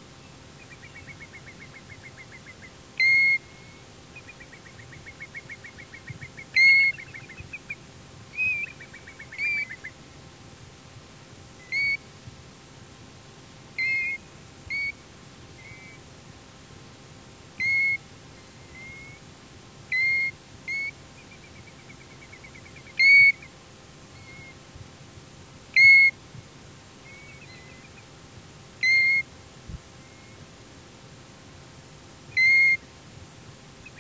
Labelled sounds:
European Golden Plover (Pluvialis apricaria)